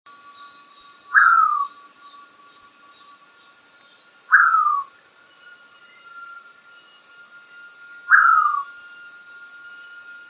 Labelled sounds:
Ocellated Poorwill (Nyctiphrynus ocellatus)
- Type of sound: song
- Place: Silvânia, Goiás, Floresta Nacional de Silvânia., Brazil
- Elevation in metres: 950
- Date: 2018-10-03 18:22